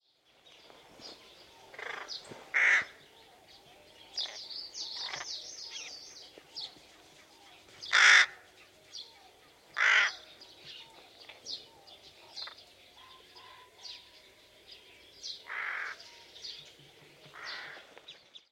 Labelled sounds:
Carrion Crow (Corvus corone)
- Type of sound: flight call
- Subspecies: orientalis
- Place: Muraviovka Park, Russian Federation
- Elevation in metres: 120
- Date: 2016-05-24 06:15